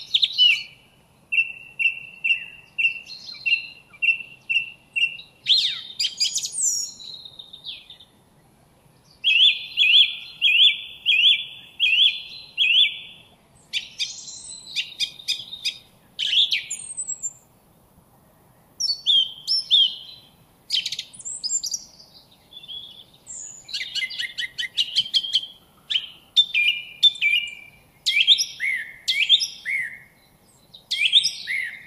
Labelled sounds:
Song Thrush (Turdus philomelos)
- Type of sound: song